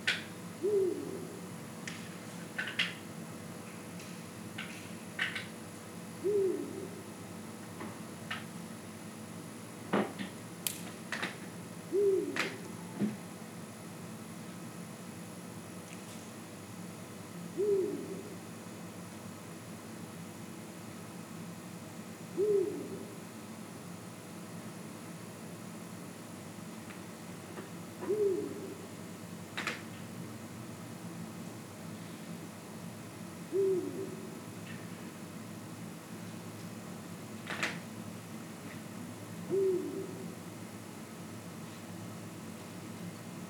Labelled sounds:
Eurasian Eagle-Owl (Bubo bubo)
- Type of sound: song